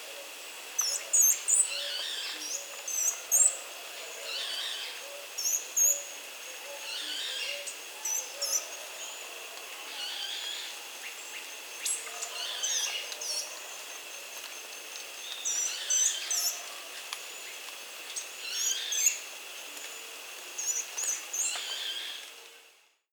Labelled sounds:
Grey-headed Tanager (Eucometis penicillata)
- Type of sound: call
- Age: juvenile
- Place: Mana Dulce, Cundinamarca, Colombia
- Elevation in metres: 380
- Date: 2020-06-23 17:00